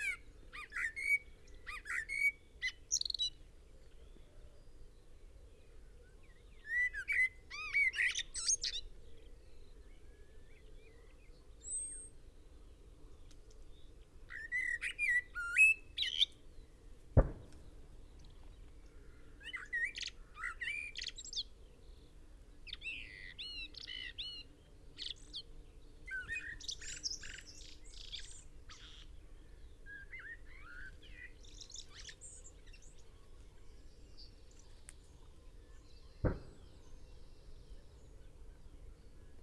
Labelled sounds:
Common Blackbird (Turdus merula)